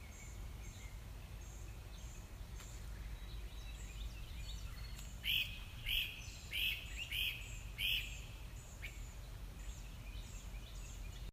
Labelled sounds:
Great Crested Flycatcher (Myiarchus crinitus)
- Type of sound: call